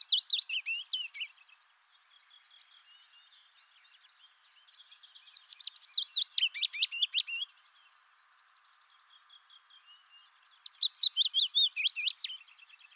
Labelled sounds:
Willow Warbler (Phylloscopus trochilus)
- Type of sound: song